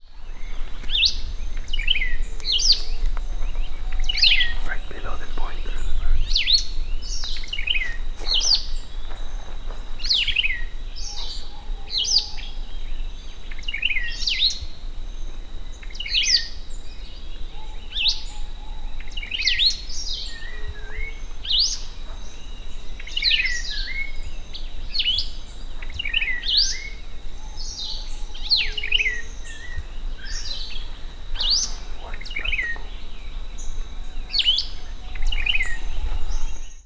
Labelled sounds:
Plumbeous Vireo (Vireo plumbeus)
- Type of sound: song
- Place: San Antonio, Cayo District, Belize
- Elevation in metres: 400
- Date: 2023-04-25 07:00